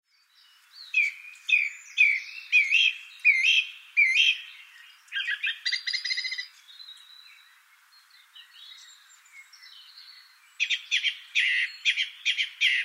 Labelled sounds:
Song Thrush (Turdus philomelos)
- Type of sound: song
- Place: Ezelwei Z, Clingendael, Wassenaar, ZH, Netherlands
- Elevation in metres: 0
- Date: 2014-02-21 06:50